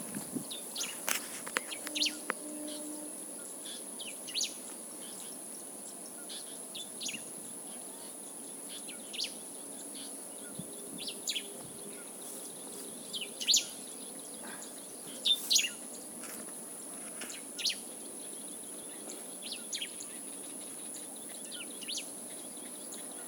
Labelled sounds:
Bristled Grassbird (Schoenicola striatus)
- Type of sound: song
- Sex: male
- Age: adult
- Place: Singur, Hooghly, West Bengal, India
- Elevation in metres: 10
- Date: 2022-07-30 07:26
- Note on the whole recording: Dry untouched grasslands with cultivation fields and marshes